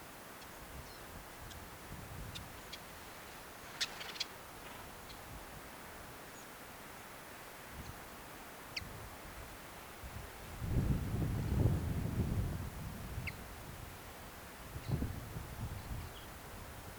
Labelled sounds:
Eurasian Siskin (Spinus spinus)
- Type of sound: flight call
- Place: Schlappinerjoch, Gargellen, Bez. Bludenz, Vorarlberg, Austria
- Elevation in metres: 2200
- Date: 2021-09-09 07:10
- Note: cut of a recording on mountain pass (2200m), 5:00h (darkness, sunrise 6:51h) - 13:30h, Föhn (wind) from the South (= background noise), bird migration, but also stationary birds, ZOOM H4n Pro + NTG1 incl. windshield on Stative, Audacity: slightly modified (mostly Highpass-Filter 1000 kHz-6db)